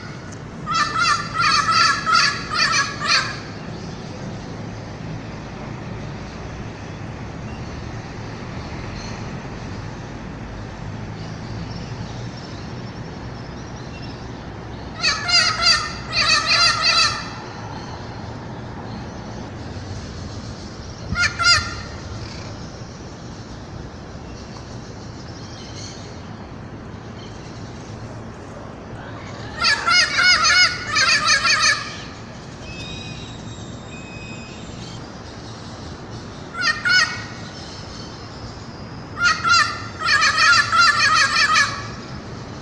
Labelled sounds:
Yellow-crowned Amazon (Amazona ochrocephala)
- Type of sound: song
- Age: adult
- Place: Costa del Este, near Panama City, Panama
- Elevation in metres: 0
- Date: 2020-03-26 07:03